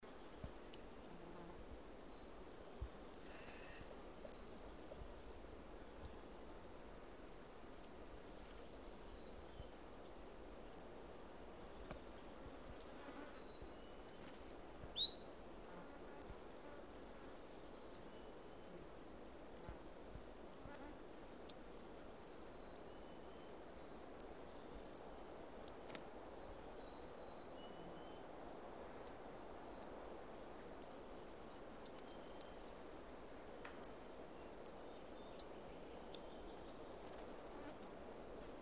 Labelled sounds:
Dark-eyed Junco (Junco hyemalis)
- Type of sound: call
- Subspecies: townsendi
- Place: Observatorio area, Sierra San Pedro Martir, Baja California, Mexico
- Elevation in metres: 2500
- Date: 2001-06-16